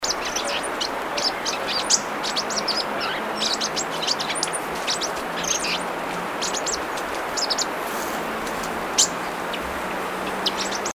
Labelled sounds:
Green-tailed Sunbird (Aethopyga nipalensis)
- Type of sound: song
- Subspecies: koelzi
- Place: Yangkhil Resort, Trongsa, Bhutan
- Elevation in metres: 2100
- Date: 2012-11-06 11:00
- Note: Male singing at a few flowering cherry trees at the edge of town. There were several males and females here feeding on nectar